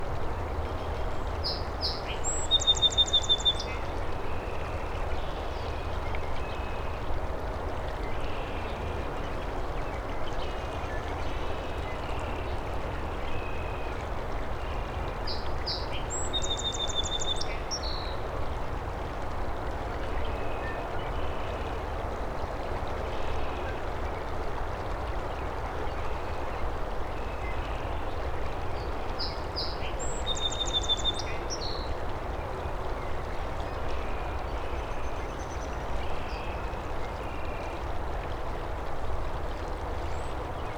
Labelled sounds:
Song Sparrow (Melospiza melodia)
- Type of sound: song
- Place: Environmental Learning Center, Fort Collins, Larimer Cty., Colorado, United States
- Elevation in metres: 1488
- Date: 2012-04-10 08:50
- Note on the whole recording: two different song types - the switch occurs at around 1:40